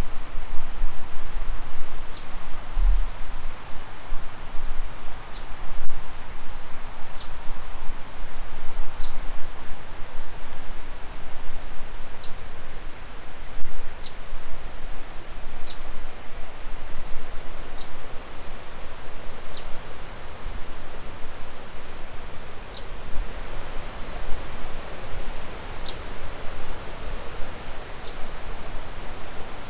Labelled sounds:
Chestnut-sided Warbler (Setophaga pensylvanica)
- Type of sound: call